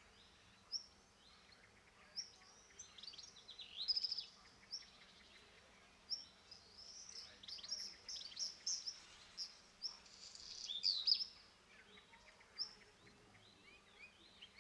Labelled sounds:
Common Swift (Apus apus)
- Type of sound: flight call